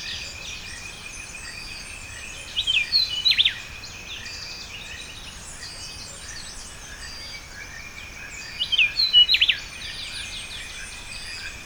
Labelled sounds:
Rufous-breasted Wren (Pheugopedius rutilus)
- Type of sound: song